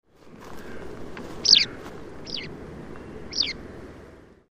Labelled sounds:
Tawny Pipit (Anthus campestris)
- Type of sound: call
- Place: Kirschgartshausen, Mannheim, Germany
- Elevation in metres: 97
- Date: 2011-04-19 14:40
- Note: calls of a flying bird